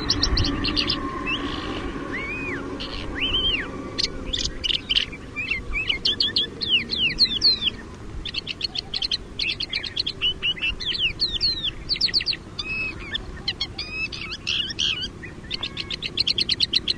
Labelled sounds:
Sykes's Lark (Galerida deva)
- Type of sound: song